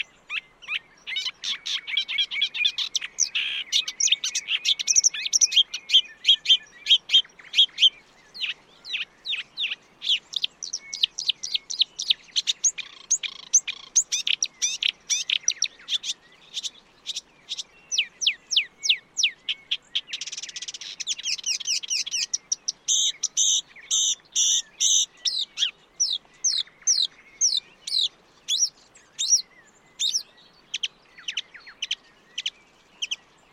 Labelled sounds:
Marsh Warbler (Acrocephalus palustris)
- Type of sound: song